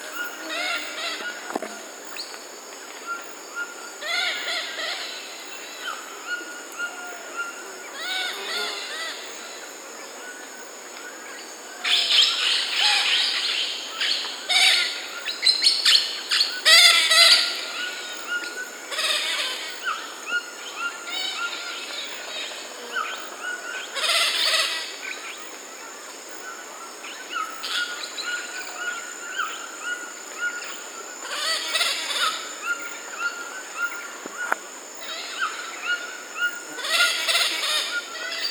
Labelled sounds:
Blue-headed Parrot (Pionus menstruus)
- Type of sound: call, flight call
- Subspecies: menstruus
- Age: adult
- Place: Cristalino Jungle Lodge, Torre 1, Alta Floresta, State of Mato Grosso, Brazil
- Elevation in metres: 260
- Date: 2019-12-01 07:15
- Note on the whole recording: Terra firme forest. Group of about eight, perched on a tall tree